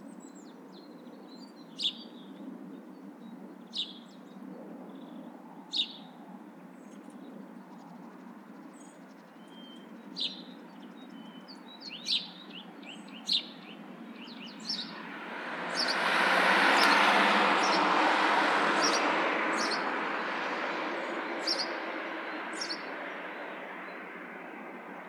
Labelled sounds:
House Sparrow (Passer domesticus)
- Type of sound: call